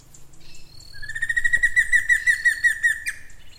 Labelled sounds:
Giant Antshrike (Batara cinerea)
- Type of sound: song
- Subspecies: cinerea
- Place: Estrada Ribeirão do Tigre, Rio dos Cedros, Santa Catarina, Brazil
- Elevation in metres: 650
- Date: 2018-07-26 14:45